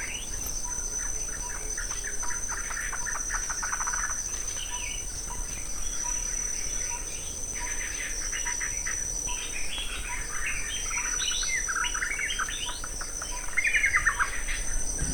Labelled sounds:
Western Nicator (Nicator chloris)
- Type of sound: song